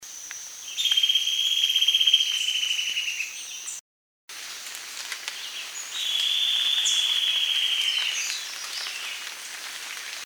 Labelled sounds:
Ceara Woodcreeper (Xiphorhynchus atlanticus)
- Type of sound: song
- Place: Estação Ecológica de Murici, Alagoas, Brazil
- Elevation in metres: 110
- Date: 1998-03-22 07:04
- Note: humid forest atlanticus (ssp assumed from location)